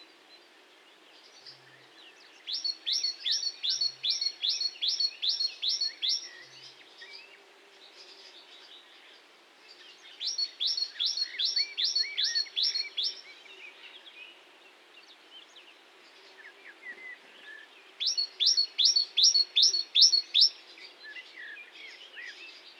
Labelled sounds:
Great Tit (Parus major)
- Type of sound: song